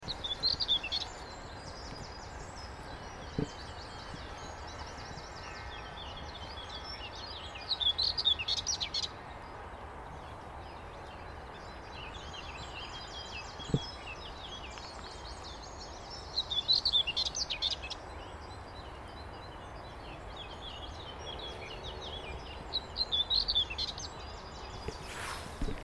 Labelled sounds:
Common Whitethroat (Curruca communis)
- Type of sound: song
- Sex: male
- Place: Caen, Calvados, Normandie, France
- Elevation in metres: 10
- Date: 2019-04-20 08:30
- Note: Male in a hedge. 4 vocalizations. First Sylvia Communis of the year in this location